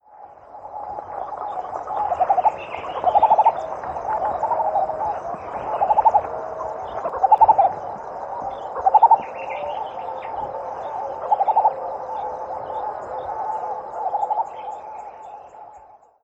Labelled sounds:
Western Plantain-eater (Crinifer piscator)
- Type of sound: song
- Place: Kombo South, West Coast Region, Gambia
- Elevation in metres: 10
- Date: 2018-10-19 08:52